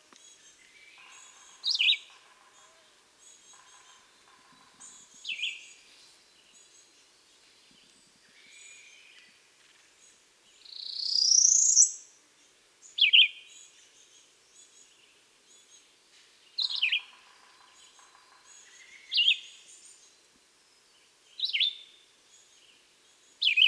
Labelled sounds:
Northern Parula (Setophaga americana)
- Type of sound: song